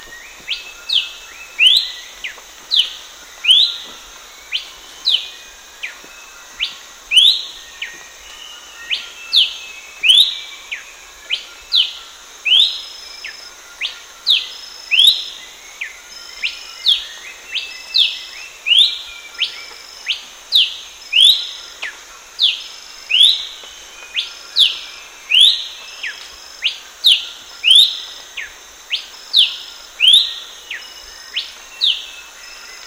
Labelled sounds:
Horsfield's Babbler (Malacocincla sepiaria)
- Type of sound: call, song
- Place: Borneo Rainforest Lodge, Danum Valley, Sabah, Borneo, Malaysia
- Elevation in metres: 170
- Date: 2015-11-09 07:30